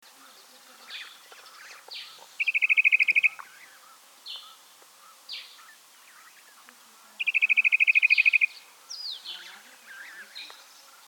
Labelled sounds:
Ashy Tit (Melaniparus cinerascens)
- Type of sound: song
- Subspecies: cinerascens
- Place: Benfontijn Gamereserve, Lejweleputswa, Free State, South Africa
- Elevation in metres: 1200
- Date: 2013-01-06